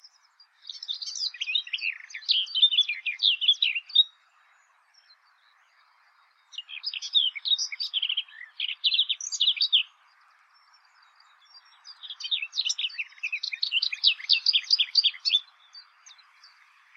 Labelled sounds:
Garden Warbler (Sylvia borin)
- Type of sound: song
- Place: Kortrijk, West Flanders, Flanders, Belgium
- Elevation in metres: 50
- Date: 2014-04-29 08:30